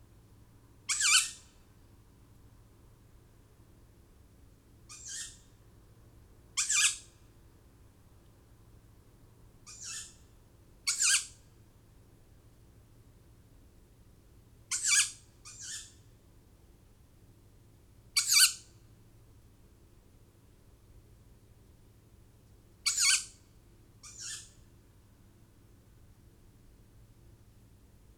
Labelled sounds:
Tawny Owl (Strix aluco)
- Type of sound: begging call